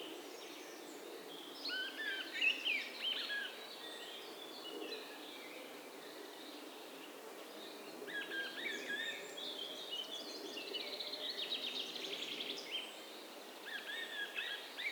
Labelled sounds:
Common Blackbird (Turdus merula)